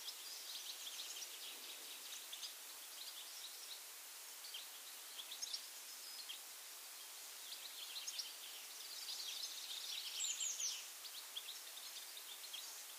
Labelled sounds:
European Goldfinch (Carduelis carduelis)